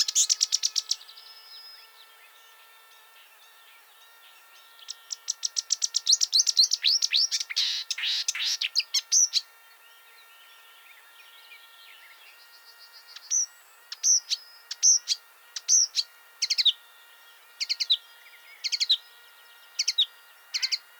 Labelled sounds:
Marsh Warbler (Acrocephalus palustris)